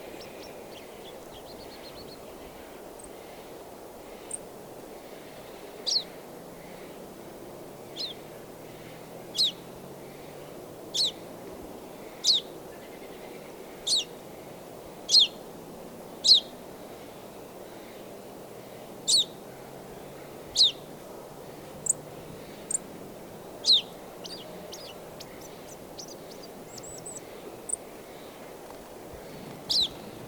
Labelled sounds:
Painted Whitestart (Myioborus pictus)
- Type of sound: song